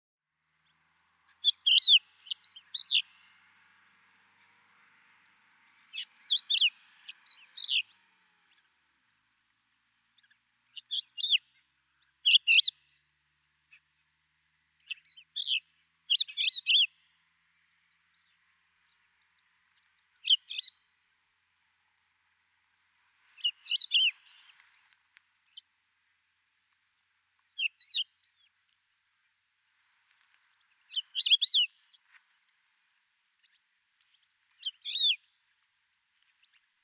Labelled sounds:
Thekla's Lark (Galerida theklae)
- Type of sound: song
- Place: Sanetti Plateau, Bale mountains, Ethiopia
- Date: 2015-12-10 8:00